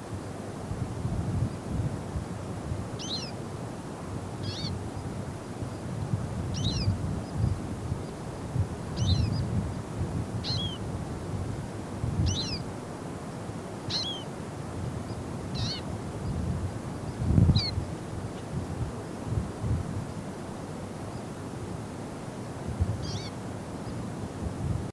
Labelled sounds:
Yellow-rumped Siskin (Spinus uropygialis)
- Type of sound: call